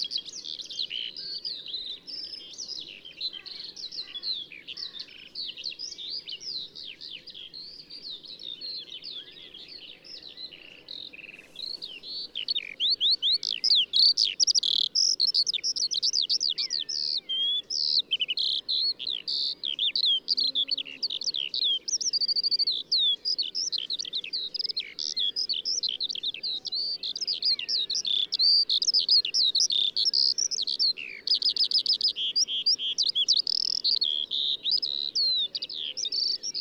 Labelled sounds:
Eurasian Skylark (Alauda arvensis)
- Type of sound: song